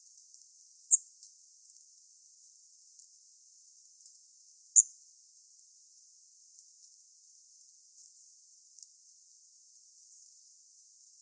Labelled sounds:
Jamaican Blackbird (Nesopsar nigerrimus)
- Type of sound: call
- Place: Blue Mountains National Park, Portland Parish, Jamaica
- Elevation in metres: 1200
- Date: 2016-03-09 09:30
- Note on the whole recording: high pitched call given while feeding among bromeliads